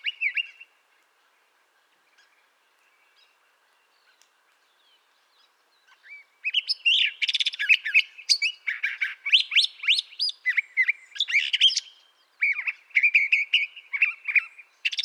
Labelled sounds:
Curve-billed Thrasher (Toxostoma curvirostre)